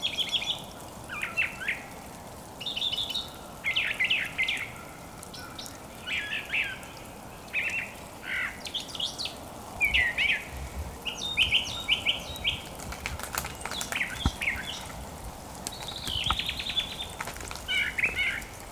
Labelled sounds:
Brown Thrasher (Toxostoma rufum)
- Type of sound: song